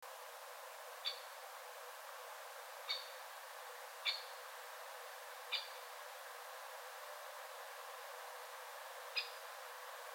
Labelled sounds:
Great Spotted Woodpecker (Dendrocopos major)
- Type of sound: alarm call
- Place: Bobingen / Schwettinger -in Bayern, Germany
- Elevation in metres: 516
- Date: 2018-09-05